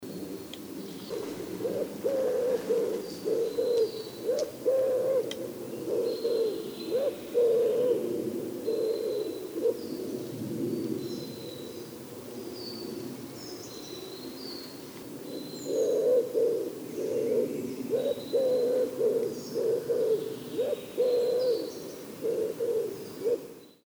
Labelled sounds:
Common Wood Pigeon (Columba palumbus)
- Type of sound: song
- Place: Poiseul-lès-Saulx, Côte-d'Or, Bourgogne Franche-Comté, France
- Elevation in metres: 400
- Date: 2013-03-05 07:30